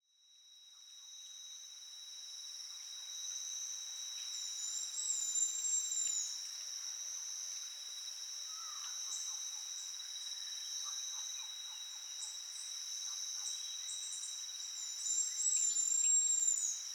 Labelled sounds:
Bicol Ground Warbler (Robsonius sorsogonensis)
- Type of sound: call, subsong
- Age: adult
- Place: Real, Quezon, Calabarzon, Philippines
- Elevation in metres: 650
- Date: 2023-07-01 10:30